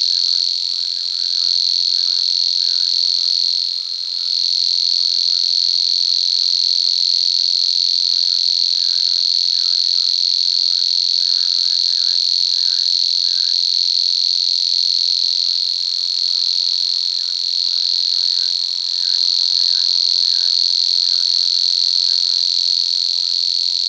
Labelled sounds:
Savi's Warbler (Locustella luscinioides)
- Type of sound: song